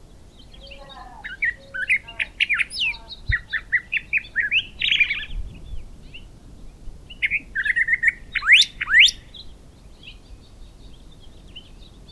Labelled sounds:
Curve-billed Thrasher (Toxostoma curvirostre)
- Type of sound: song